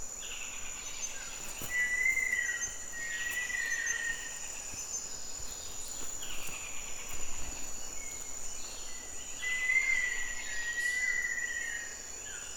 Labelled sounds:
Little Tinamou (Crypturellus soui)
- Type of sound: song